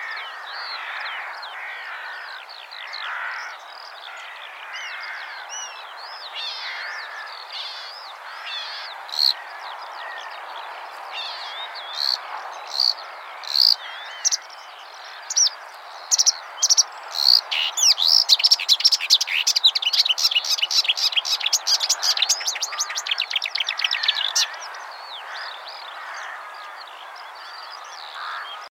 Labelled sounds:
Marsh Warbler (Acrocephalus palustris)
- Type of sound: song